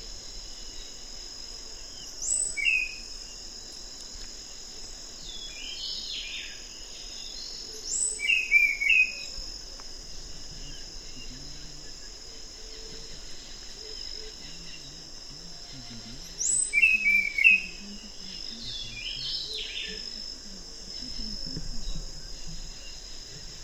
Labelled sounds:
White-breasted Wood Wren (Henicorhina leucosticta)
- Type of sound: song